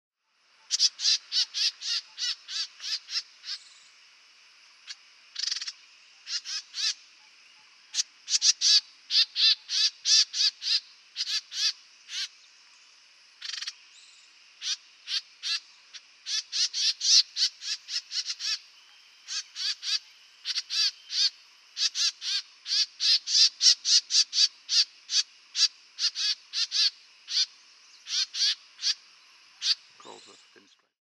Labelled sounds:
Pin-striped Tit-Babbler (Mixornis gularis)